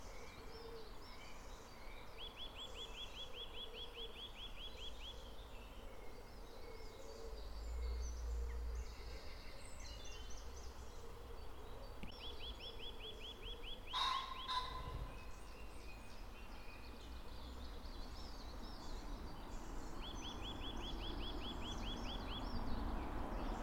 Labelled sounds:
Eurasian Nuthatch (Sitta europaea)
- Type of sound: song
- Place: Great Britain (near West Ayton), North Yorkshire, England, United Kingdom
- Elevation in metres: 70
- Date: 2021-04-10 07:00